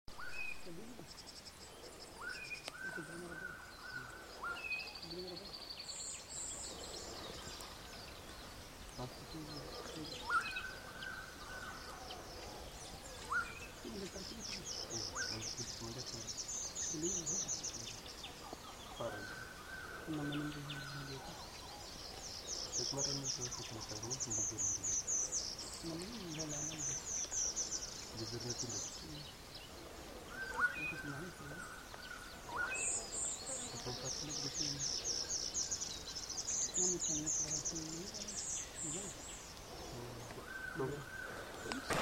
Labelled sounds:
Lafresnaye's Vanga (Xenopirostris xenopirostris)
- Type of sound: call
- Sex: female
- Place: Parc Mosa, Mangily, Ifaty, Toliara II, Toliara, Madagascar
- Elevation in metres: 20
- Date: 2013-11-18 07:00
- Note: A female sat low down in a thorn bush and giving this call, which was fairly quiet